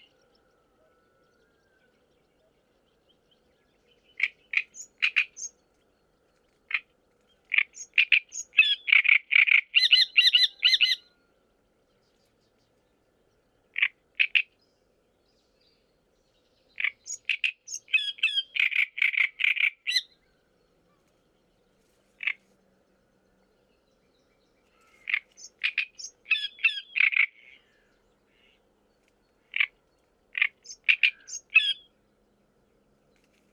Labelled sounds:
Great Reed Warbler (Acrocephalus arundinaceus)
- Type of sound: song